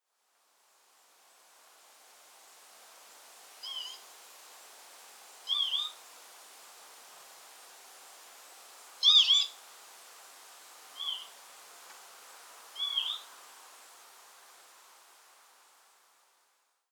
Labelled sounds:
Northern Lapwing (Vanellus vanellus)
- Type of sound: flight call, nocturnal flight call
- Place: Arnhem, Arnhem, Gelderland, Netherlands
- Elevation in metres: 10
- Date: 2019-10-23 01:33